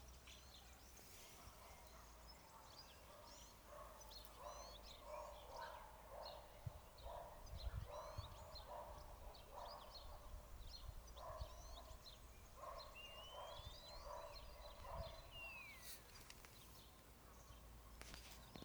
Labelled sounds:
European Serin (Serinus serinus)
- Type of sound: alarm call, song
- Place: Sorgente del Cantaro, Rieti, Provincia di Rieti, Lazio, Italy
- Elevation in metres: 400
- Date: 2020-04-27 19:00
- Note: 3 doubts: 1) is the fast paced song that can be heard in the first 2-3 seconds from a Serin? Or a Wren maybe? 2) What about the short "huuit" sounds spread across the recording? 3) Ideas on the 2 whistles, first ascending, then descending, that can be heard at 0:12? I was near a dense canopy along a water spring. Sorry for dog's barking. Edit: resolved as Serinus serinus song and alarm calls, with Sturnus vulgaris in the background